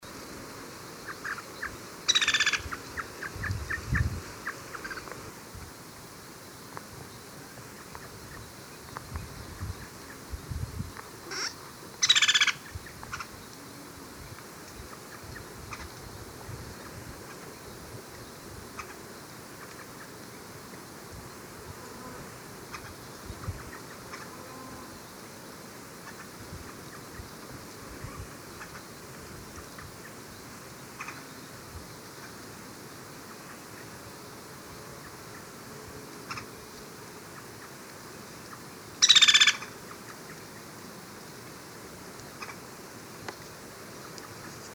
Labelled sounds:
Crimson-mantled Woodpecker (Colaptes rivolii)
- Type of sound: call, calls
- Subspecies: brevirostris
- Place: Azuay: Arenales, right bank of Río Paute, Ecuador
- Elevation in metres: 2300
- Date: 1993-02-13 7:45